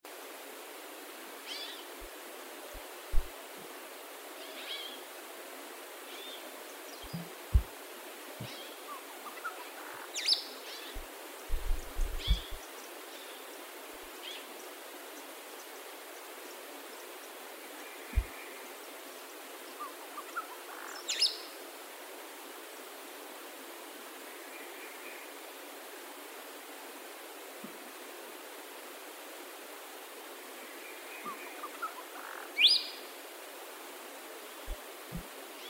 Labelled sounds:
Golden-winged Cacique (Cacicus chrysopterus)
- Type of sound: song
- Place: Monte Alegre, Telêmaco Borba, Paraná, Brazil
- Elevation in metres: 850
- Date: 2011-07-23 07:00
- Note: FNJV 29583 - Casa da Floresta